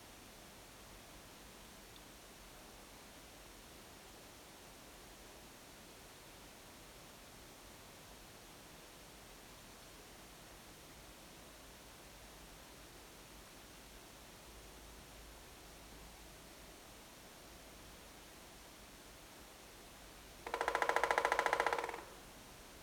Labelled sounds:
Eurasian Three-toed Woodpecker (Picoides tridactylus)
- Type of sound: drumming